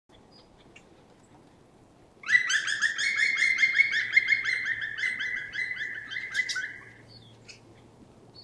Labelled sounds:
Black Woodpecker (Dryocopus martius)
- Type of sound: call
- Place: Brandenburg (near Heidesee), Brandenburg, Germany
- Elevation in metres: 40
- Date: 2017-02-12 07:54